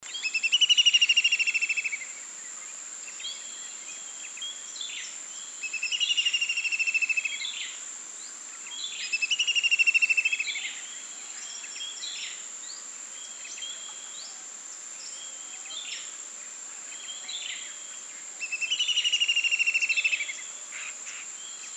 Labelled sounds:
White-throated Kingfisher (Halcyon smyrnensis)
- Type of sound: song
- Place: North Siberut, Kepulauan Mentawai, West Sumatra, Indonesia
- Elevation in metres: 50
- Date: 2019-08-23 07:56